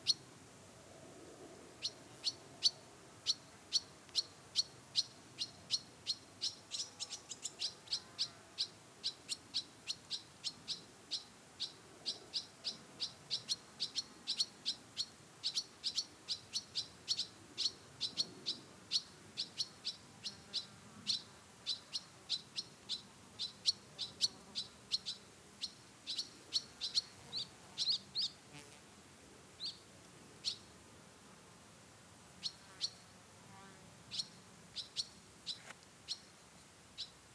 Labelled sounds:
Barn Swallow (Hirundo rustica)